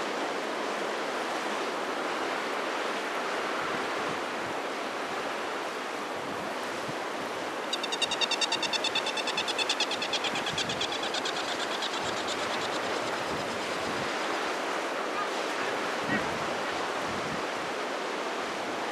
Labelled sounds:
Herald Petrel (Pterodroma heraldica)
- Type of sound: call